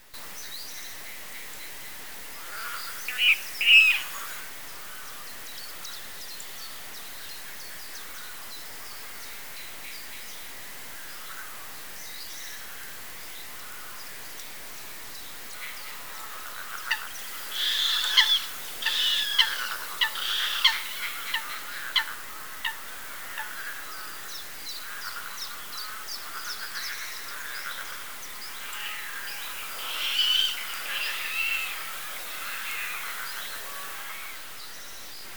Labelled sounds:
Water Rail (Rallus aquaticus)
- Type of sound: call, pig-like call
- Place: Zellsee S, Weilheim-Schongau (near Wessobrunn), Oberbayern, Bayern, Germany
- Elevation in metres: 600
- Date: 2016-04-16 09:18
- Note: Calls its pig-like call (Schweineruf) in the reed